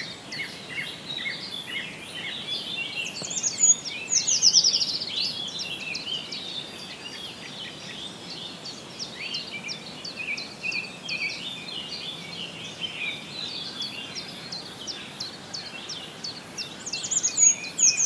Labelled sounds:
Eurasian Treecreeper (Certhia familiaris)
- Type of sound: song